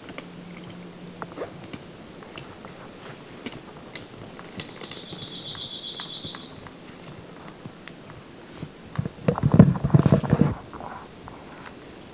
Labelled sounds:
Pine Warbler (Setophaga pinus)
- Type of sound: song